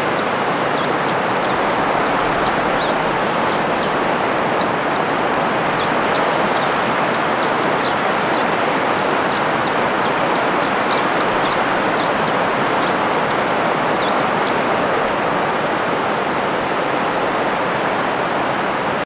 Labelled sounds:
Plushcap (Catamblyrhynchus diadema)
- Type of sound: song after playback